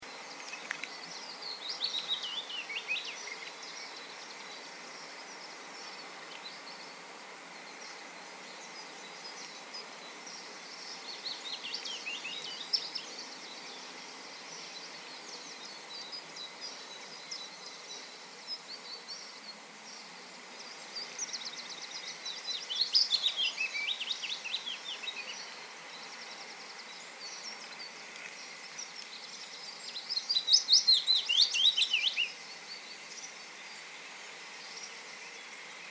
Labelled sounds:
Willow Warbler (Phylloscopus trochilus)
- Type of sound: song
- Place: Poitiers, Vienne, Poitou-Charentes, France
- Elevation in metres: 100
- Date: 2015-04-03 08:00
- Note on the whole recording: On stopover in a town garden on a hillside during migration